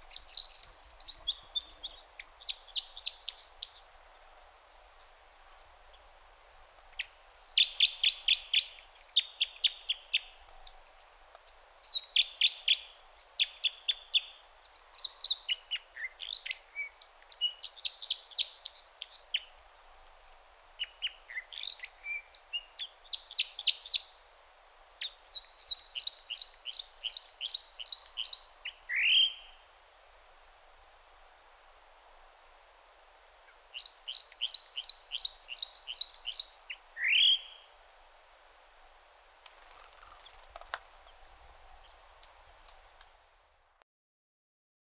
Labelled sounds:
Red Crossbill (Loxia curvirostra)
- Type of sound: song